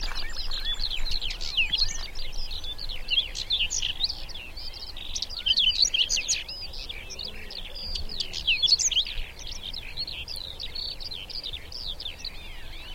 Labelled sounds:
Eurasian Skylark (Alauda arvensis)
- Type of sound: song
- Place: Peraküla, Nõva Parish, Lääne maakond, Estonia
- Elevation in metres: 20
- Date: 2016-05-03 08:00